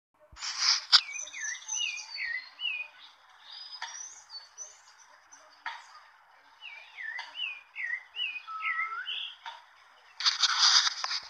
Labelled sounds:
Abyssinian Thrush (Turdus abyssinicus)
- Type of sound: song
- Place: kwakilusu, oloitoktok, Kenya
- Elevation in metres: 1400
- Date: 2018-10-17 07:02
- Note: a bird sitting on a cape fig branch enjoying the morning chorus